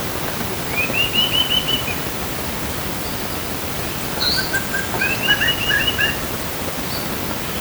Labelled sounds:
Sibilant Sirystes (Sirystes sibilator)
- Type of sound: song
- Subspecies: sibilator
- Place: PE Intervales, Ribeirao Grande-SP, São Paulo, Brazil
- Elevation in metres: 950
- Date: 2023-03-12 09:55